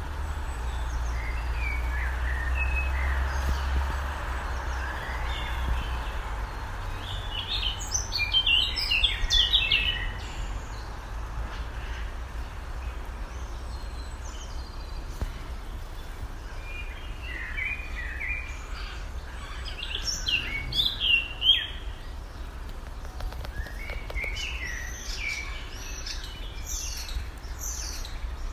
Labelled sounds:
Eurasian Blackcap (Sylvia atricapilla)
- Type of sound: song